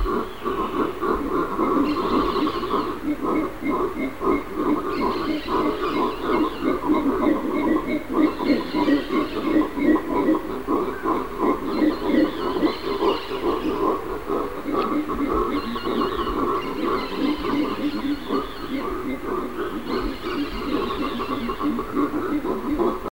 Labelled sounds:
Boat-billed Flycatcher (Megarynchus pitangua)
- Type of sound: song